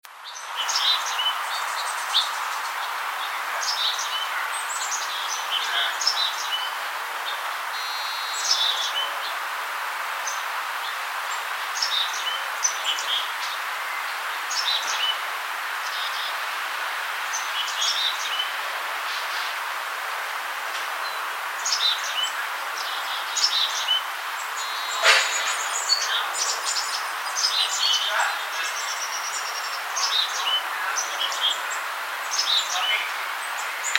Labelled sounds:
Black-capped Chickadee (Poecile atricapillus)
- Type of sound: call
- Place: 2310 North Wygant Street, North Portland, Multnomah County, Oregon, United States
- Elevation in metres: 60
- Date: 2018-08-08 14:30